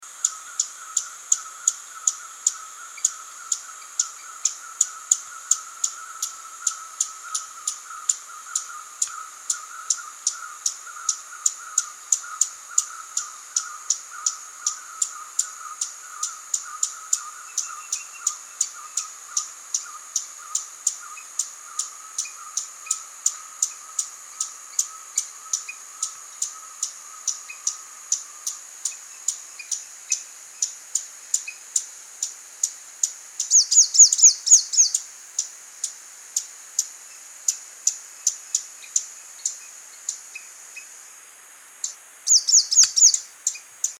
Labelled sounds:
Pale-billed Flowerpecker (Dicaeum erythrorhynchos)
- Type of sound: call
- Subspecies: ceylonense
- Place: Sinharaja NP, Ratnapura, Sri Lanka
- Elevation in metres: 500
- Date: 2014-12-16